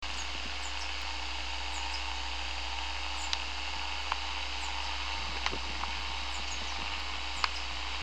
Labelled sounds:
Bicolored Conebill (Conirostrum bicolor)
- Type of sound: call
- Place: Guadalupe, Sirinhaém - Pernambuco, Brazil
- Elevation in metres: 0
- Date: 2005-11-14 7:30